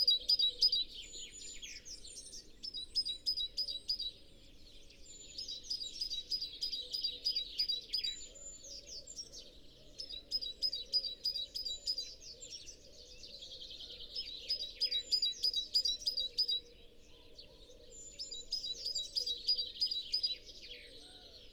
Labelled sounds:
Great Tit (Parus major)
- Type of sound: song
- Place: Ryedale District (near Helperthorpe), North Yorkshire, England, United Kingdom
- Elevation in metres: 80
- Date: 2017-04-15 05:51